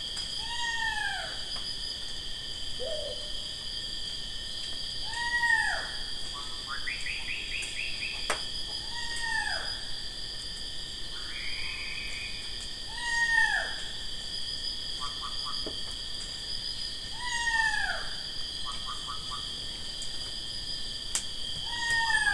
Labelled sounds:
Mottled Owl (Strix virgata)